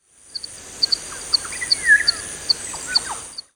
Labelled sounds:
Green Oriole (Oriolus flavocinctus)
- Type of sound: call
- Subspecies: flavotinctus
- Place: Daintree National Park (near Noah), Queensland, Australia
- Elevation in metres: 120
- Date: 2013-11-02 08:00